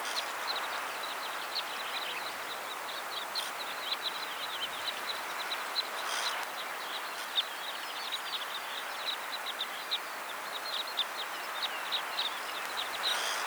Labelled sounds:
Red Crossbill (Loxia curvirostra)
- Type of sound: flight call